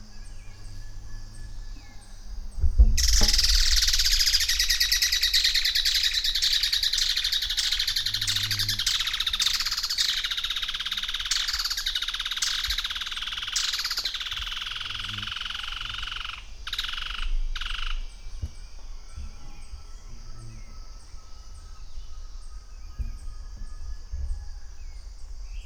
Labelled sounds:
Plain Softtail (Thripophaga fusciceps)
- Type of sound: song
- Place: Bolivia
- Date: 2006-08-07
- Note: track T944